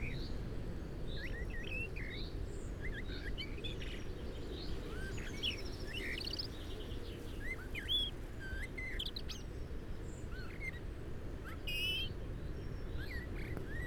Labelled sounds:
Common Blackbird (Turdus merula)
- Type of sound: song
- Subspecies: merula
- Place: Ryedale District, (near Helperthorpe), North Yorkshire, England, United Kingdom
- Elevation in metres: 80
- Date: 2019-03-14 05:45